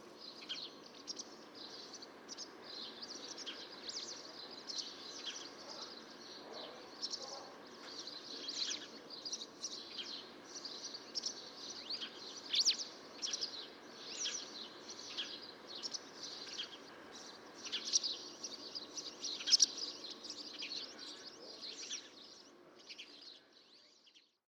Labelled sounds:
White Wagtail (Motacilla alba)
- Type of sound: call